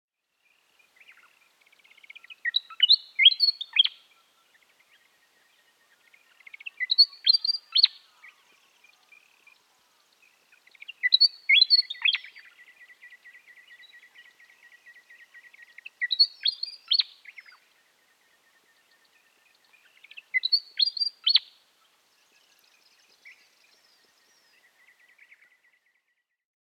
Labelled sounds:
Willie Wagtail (Rhipidura leucophrys)
- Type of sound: song
- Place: Sturt NP, Olive Downs area, New South Wales, Australia
- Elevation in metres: 190
- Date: 2020-08-27 06:00